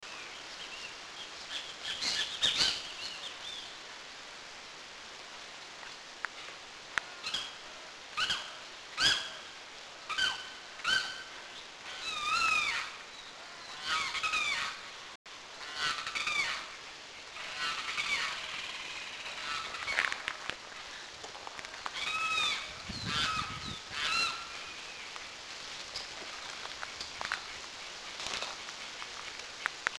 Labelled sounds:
Limpkin (Aramus guarauna)
- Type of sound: call
- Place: Hacienda Vuelta Larga, Venezuela
- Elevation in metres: 50
- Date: 2012-08-07
- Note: upcoming wind